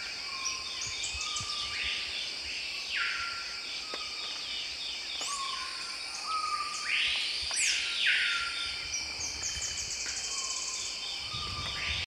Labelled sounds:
Chestnut-shouldered Antwren (Euchrepomis humeralis)
- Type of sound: song